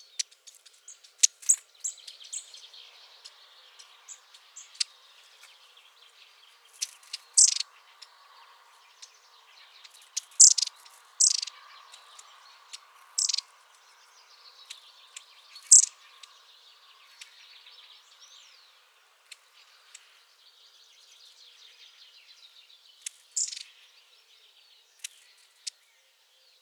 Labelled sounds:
Long-tailed Tit (Aegithalos caudatus)